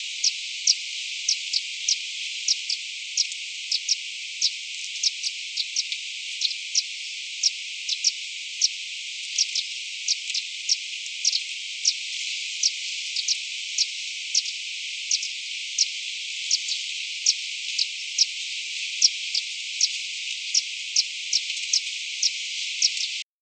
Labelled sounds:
Eurasian Crag Martin (Ptyonoprogne rupestris)
- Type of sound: begging call
- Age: juvenile
- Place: Pyrénées National Park (near Ferrières), Hautes-Pyrénées, Midi-Pyrénées, France
- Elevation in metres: 550
- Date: 2013-07-28 15:00
- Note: Begging calls of 4 nestlings on the edge of a window waiting to be fed